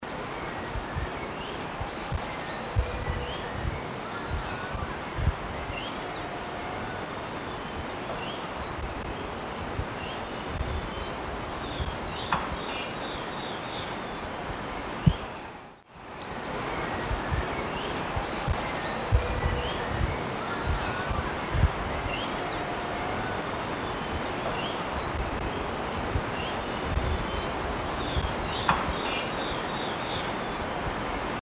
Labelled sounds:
Ashy-headed Tyrannulet (Phyllomyias cinereiceps)
- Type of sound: song
- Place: Imbabura: Hda La Florida, Ecuador
- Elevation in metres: 1900
- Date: 2002-02-02 06:30